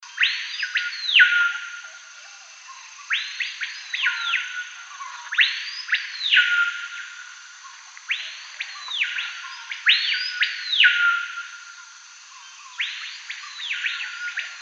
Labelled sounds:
Screaming Piha (Lipaugus vociferans)
- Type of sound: song
- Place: ACTS, Loreto, Peru
- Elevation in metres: 110
- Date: 2015-05-21 07:30